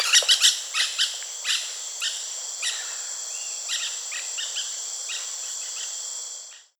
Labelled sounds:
Rose-fronted Parakeet (Pyrrhura roseifrons)
- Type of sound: call, flight call
- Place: Reserva Natural Palmarí, Rio Javarí, AM, Brazil
- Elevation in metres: 80
- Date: 2018-10-22 08:30